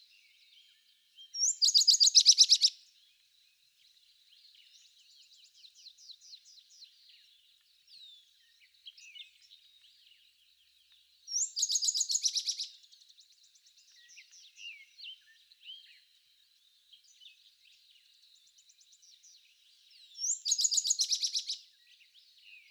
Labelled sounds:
Oaxaca Sparrow (Aimophila notosticta)
- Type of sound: song